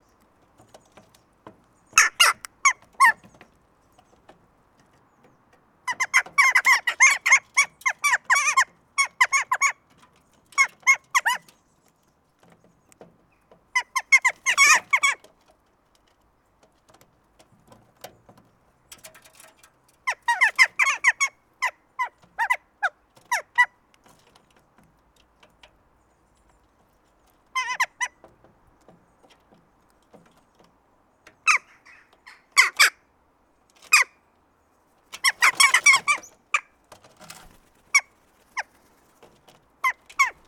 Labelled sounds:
Western Jackdaw (Coloeus monedula)
- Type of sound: call
- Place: Newcastle upon Tyne, Tyne and Wear, England, United Kingdom
- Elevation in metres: 90
- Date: 2001-06-14 14:00
- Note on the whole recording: close-up interaction while feeding